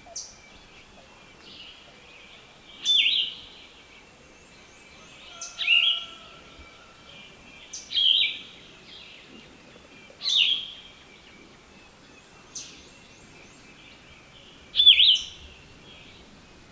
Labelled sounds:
Yellow-throated Vireo (Vireo flavifrons)
- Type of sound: song